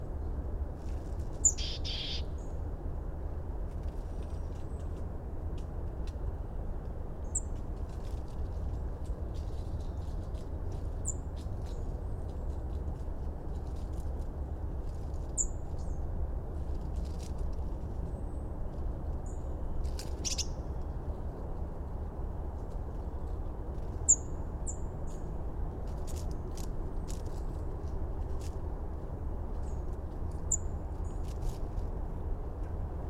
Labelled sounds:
Mexican Chickadee (Poecile sclateri)
- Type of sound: call, song
- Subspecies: sclateri
- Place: Mex DF entrance Desierto de los Leones, Mexico
- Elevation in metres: 2900
- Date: 2015-11-12 10:30